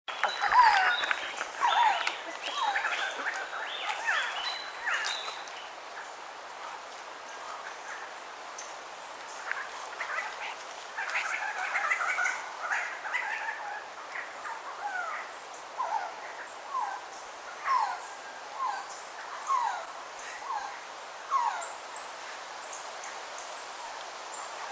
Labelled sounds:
Resplendent Quetzal (Pharomachrus mocinno)
- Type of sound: call, song
- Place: Monte Verde Cloud Forest Reserve, Costa Rica
- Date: 1988-03-27 10:00
- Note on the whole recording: Group excitement of unknown reason. Drawing attention of nearby people also (and audibly so). All my CR recordings 1988 were made with a Sony TCM-3 tape recorder, before crumbling up these were digitally remastered in 2007